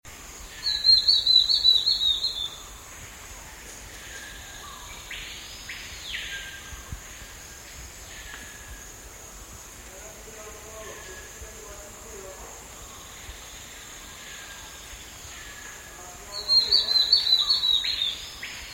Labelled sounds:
Ferruginous-backed Antbird (Myrmoderus ferrugineus)
- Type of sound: song
- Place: Canopy Walkway, Iwokrama Reserve, Guyana
- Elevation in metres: 100
- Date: 2008-08-01 8:30